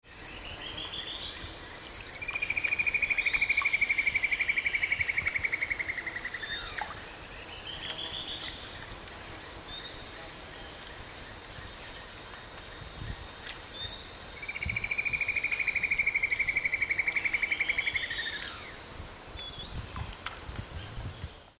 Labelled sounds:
Cinnamon-throated Woodcreeper (Dendrexetastes rufigula)
- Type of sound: song
- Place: Saint-Eugène, Petit Saut lake, French Guiana
- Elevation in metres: 50
- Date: 2004-11-07 06:00